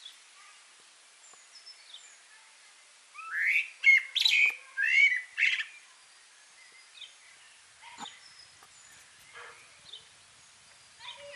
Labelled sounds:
Common Blackbird (Turdus merula)
- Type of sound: song